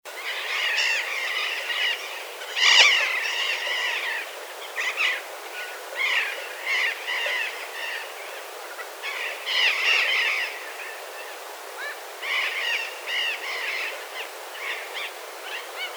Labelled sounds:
Blue-winged Macaw (Primolius maracana)
- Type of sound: flight call
- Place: Curaçá, Bahia, Brazil
- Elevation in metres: 360